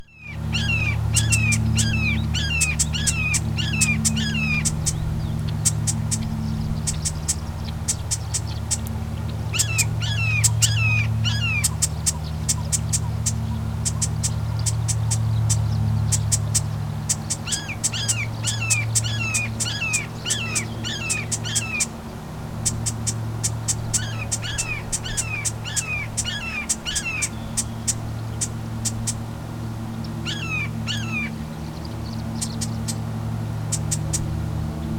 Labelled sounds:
Marsh Wren (Cistothorus palustris)
- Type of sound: call
- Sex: male
- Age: adult
- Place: Johnson Log Pond, Coquille, Coos County, Oregon, United States
- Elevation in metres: 10
- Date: 2020-04-02 13:16
- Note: Recorded as video with a Nikon D3400 DSLR camera and converted to mp3 and amplified using Audacity